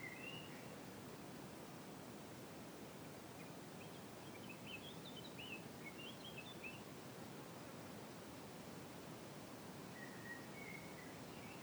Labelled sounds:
Eurasian Blackcap (Sylvia atricapilla)